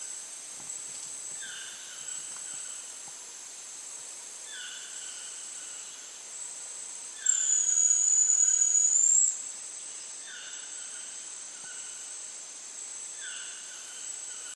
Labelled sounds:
Golden-crowned Spadebill (Platyrinchus coronatus)
- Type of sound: song